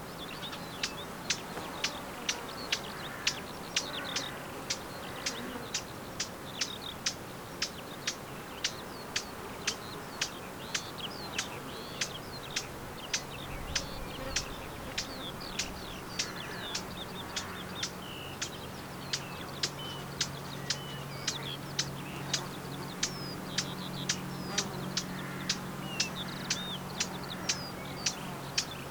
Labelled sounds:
Lesser Whitethroat (Curruca curruca)
- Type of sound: call